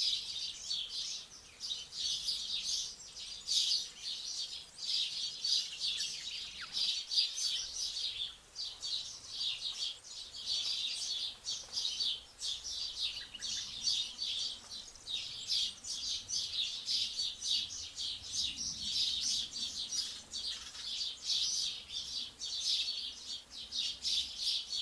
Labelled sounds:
House Sparrow (Passer domesticus)